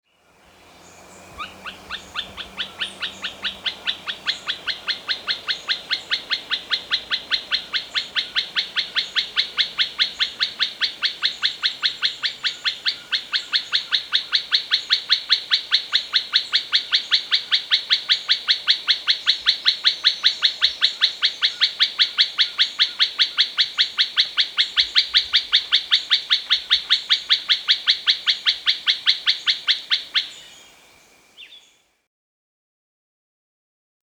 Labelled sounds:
Merida Tapaculo (Scytalopus meridanus)
- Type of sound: song
- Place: Pico Humbolt trail, Parque Nacional Sierra Nevada, Merida?, Venezuela
- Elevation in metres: 2700